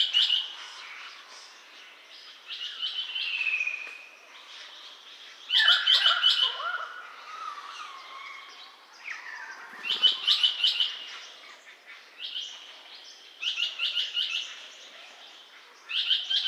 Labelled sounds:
Australian Logrunner (Orthonyx temminckii)
- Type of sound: song